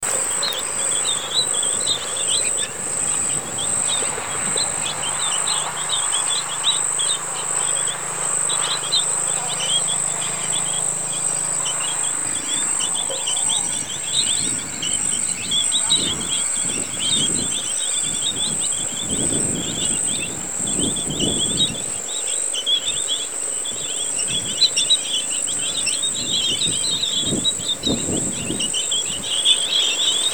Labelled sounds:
Grey-crowned Mannikin (Lonchura nevermanni)
- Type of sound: call
- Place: Wayau, Indonesia
- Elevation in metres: 2
- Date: 2019-08-29 15:22